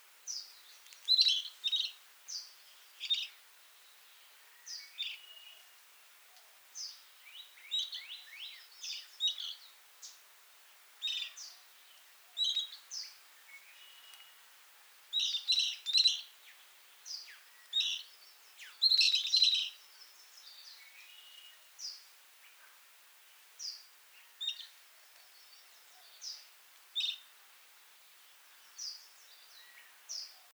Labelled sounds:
Northern Beardless Tyrannulet (Camptostoma imberbe)
- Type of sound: call